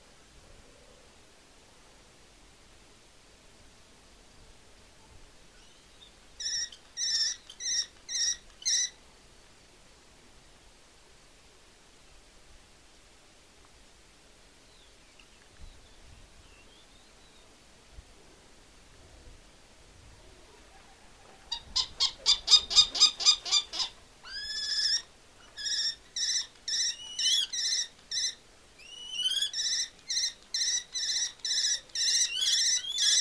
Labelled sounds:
Common Kestrel (Falco tinnunculus)
- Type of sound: call